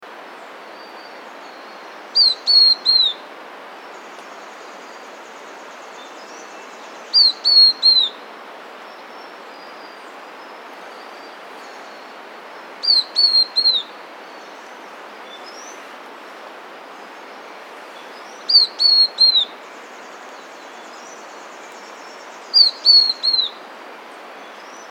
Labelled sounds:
Grey-hooded Fulvetta (Fulvetta cinereiceps)
- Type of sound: song
- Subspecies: cinereiceps
- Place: Longcanggou, Yingjing, Sichuan, China
- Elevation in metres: 2250
- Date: 2013-05-25 15:52